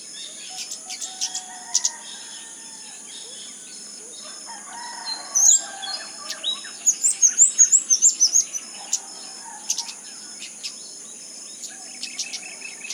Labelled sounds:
Scarlet-backed Flowerpecker (Dicaeum cruentatum)